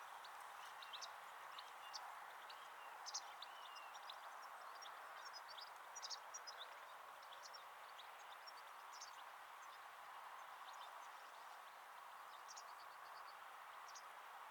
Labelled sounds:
Yellowhammer (Emberiza citrinella)